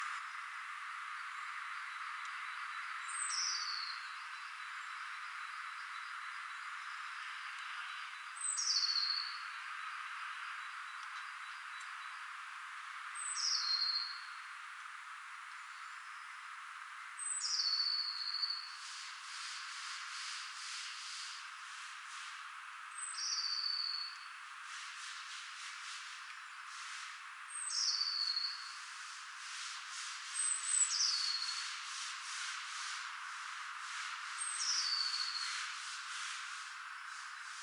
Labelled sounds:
Eurasian Blue Tit (Cyanistes caeruleus)
- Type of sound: song
- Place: Augsburg, Vogelmauer 13, Germany
- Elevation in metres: 480
- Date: 2016-01-25 10:00